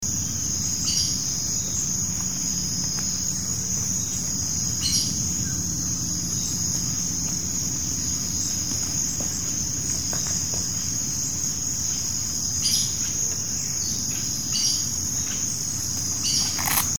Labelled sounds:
Collared Aracari (Pteroglossus torquatus)
- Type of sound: song
- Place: Hacienda Guáquira, San Felipe, Yaracuy, Venezuela
- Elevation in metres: 130
- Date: 2016-12-06 06:40